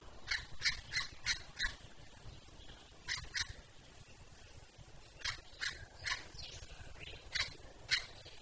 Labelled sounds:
Black-throated Magpie-Jay (Calocitta colliei)
- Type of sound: call
- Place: SE of Sayulita Nayarit Mexico, Mexico
- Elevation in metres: 40
- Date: 2017-06-17 08:00